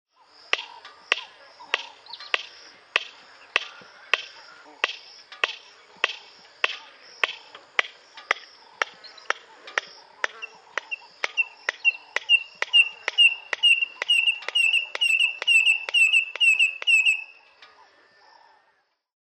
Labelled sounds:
Red-crested Korhaan (Lophotis ruficrista)